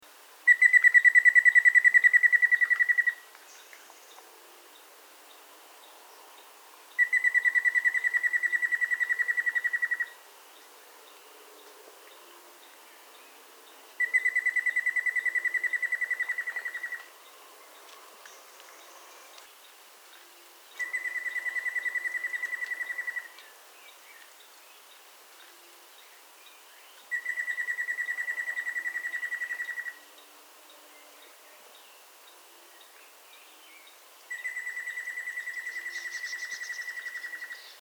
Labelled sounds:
Chestnut Antpitta (Grallaria blakei)
- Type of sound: song
- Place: ACP Abra Patricia-Alto Nieva, San Martín, Peru
- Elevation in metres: 2270
- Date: 2010-01-04 08:30